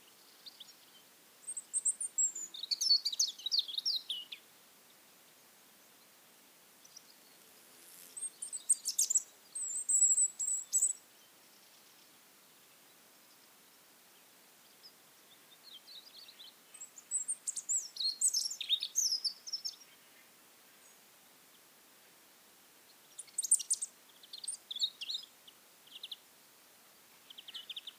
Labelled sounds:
European Robin (Erithacus rubecula)